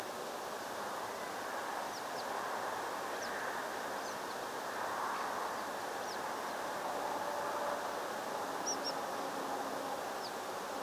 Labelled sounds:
Western Yellow Wagtail (Motacilla flava)
- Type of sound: nocturnal flight call
- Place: Tarnos, Landes, Nouvelle-Aquitaine, France
- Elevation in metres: 40
- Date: 2022-09-02 04:15
- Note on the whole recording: filters used : amplify, high pass